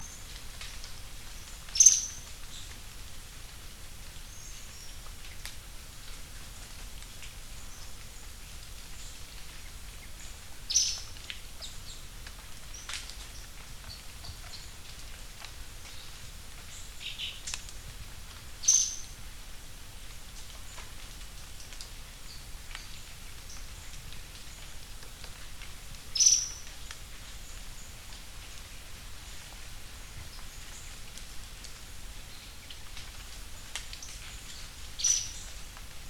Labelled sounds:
Ochre-breasted Foliage-gleaner (Anabacerthia lichtensteini)
- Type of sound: call
- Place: Itapoá - Volta Velha, Santa Catarina, Brazil
- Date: 2004-08-09 09:45
- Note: ID certainty 100%. (Archiv. tape 333 side B track 28 seq. A)